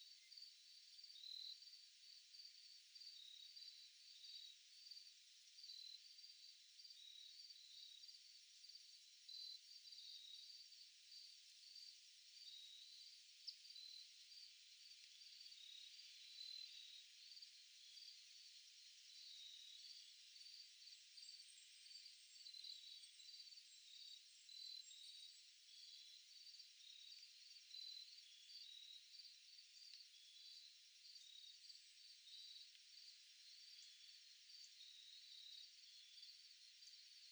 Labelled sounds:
Eastern Phoebe (Sayornis phoebe)
- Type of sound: call